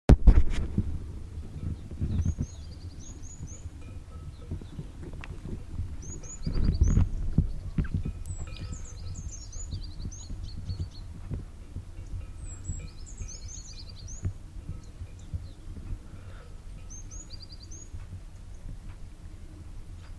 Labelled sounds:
Eurasian Blue Tit (Cyanistes caeruleus)
- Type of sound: song
- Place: castillo de las guardas, sevilla, andalucía, Spain
- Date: 2014-10-03